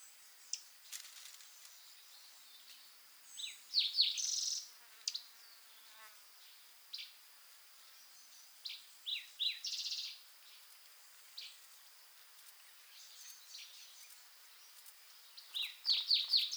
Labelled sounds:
Green-tailed Towhee (Pipilo chlorurus)